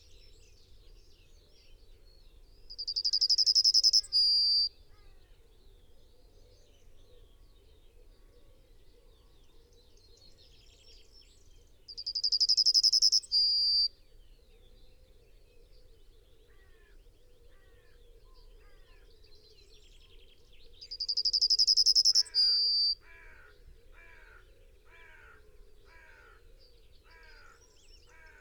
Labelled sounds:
Yellowhammer (Emberiza citrinella)
- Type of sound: song